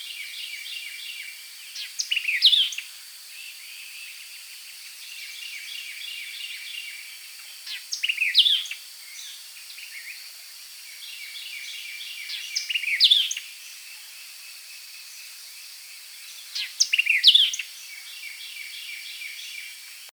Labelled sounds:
White-eyed Vireo (Vireo griseus)
- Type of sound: song